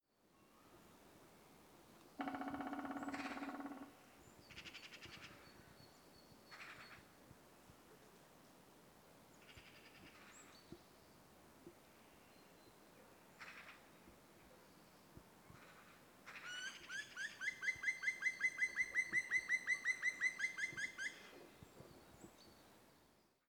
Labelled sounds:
Black Woodpecker (Dryocopus martius)
- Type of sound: call, drumming
- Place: Warszawa, Warszawa, mazowieckie, Poland
- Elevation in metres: 80
- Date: 2020-03-19 12:00
- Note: Pine forest. Drumming at the top of aspen tree. Cloudy, no wind. 13 degrees Celsius